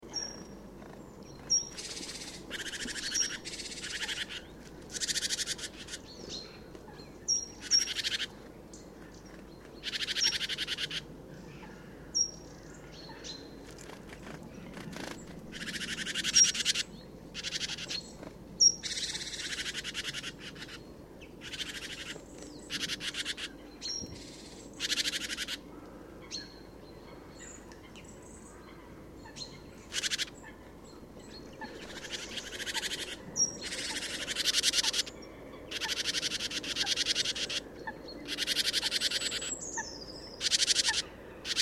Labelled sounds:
Great Tit (Parus major)
- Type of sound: call
- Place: Joyeux, Ain, Auvergne-Rhône-Alpes, France
- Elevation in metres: 280
- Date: 2018-02-10 08:30